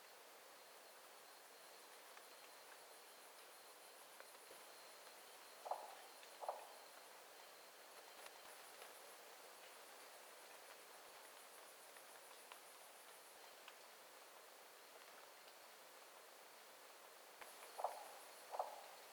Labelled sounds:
Cinnabar Boobook (Ninox ios)
- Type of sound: song